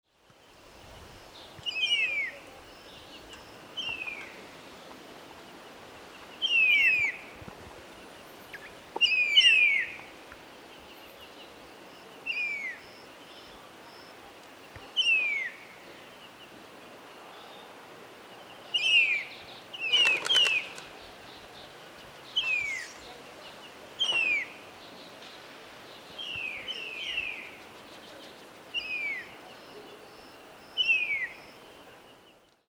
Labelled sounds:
Red-winged Starling (Onychognathus morio)
- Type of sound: call
- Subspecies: morio
- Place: Iten, Kenya
- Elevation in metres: 2300
- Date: 2017-12-09 18:00